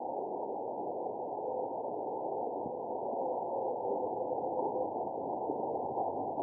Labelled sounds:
Eastern Bronze-naped Pigeon (Columba delegorguei)
- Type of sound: song
- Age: adult
- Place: Mutare, Manicaland Province, Zimbabwe
- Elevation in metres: 1600
- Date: 2019-12-10 11:30
- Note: Bird calling very low and very softly in the distance. Just one call sequence in the recording from a forest edge in mid summer